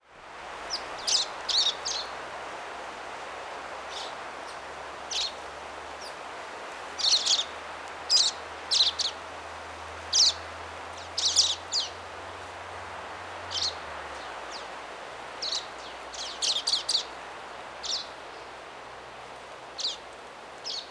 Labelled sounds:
Mauritius Grey White-eye (Zosterops mauritianus)
- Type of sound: call
- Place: Savanne Hiking Trail, Savanne District, Mauritius
- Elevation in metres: 700
- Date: 2017-10-05 12:20